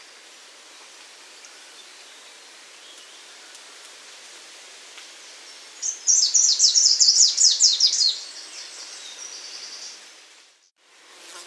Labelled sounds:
Greenish Warbler (Phylloscopus trochiloides)
- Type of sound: song